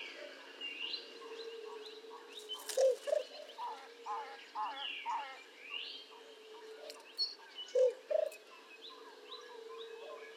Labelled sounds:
Russet-crowned Motmot (Momotus mexicanus)
- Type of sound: call